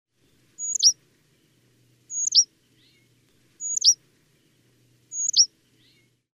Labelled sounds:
Yellow-breasted Pipit (Anthus chloris)